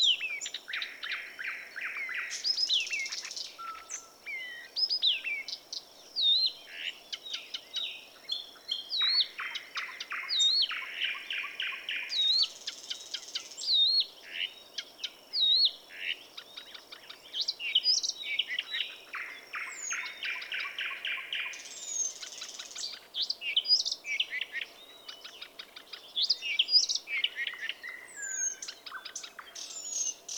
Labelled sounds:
Blyth's Reed Warbler (Acrocephalus dumetorum)